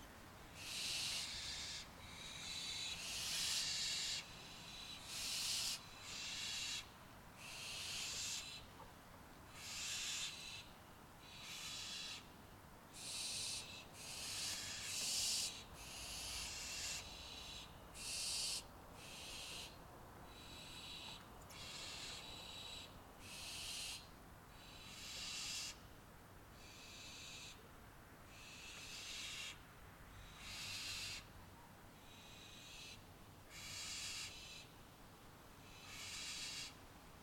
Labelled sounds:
Western Barn Owl (Tyto alba)
- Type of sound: begging call